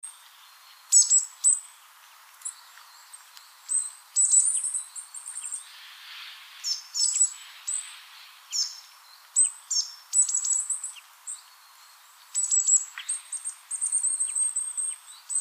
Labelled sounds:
Coal Tit (Periparus ater)
- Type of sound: call, song
- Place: Augsburg, Siebentischwald, Hundszwing-Geräumt (b), Germany
- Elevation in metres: 510
- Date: 2011-10-03
- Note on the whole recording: At the beginning contactcall, then different songs